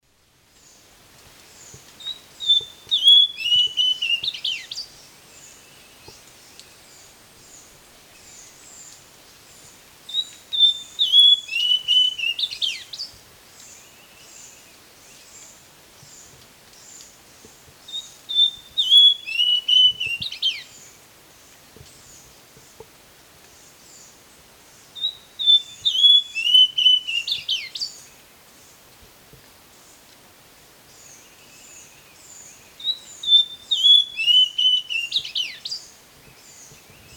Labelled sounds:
Blue-black Grosbeak (Cyanoloxia cyanoides)
- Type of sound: song
- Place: Pipeline Road, Panama
- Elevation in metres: 70
- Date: 2012-02-28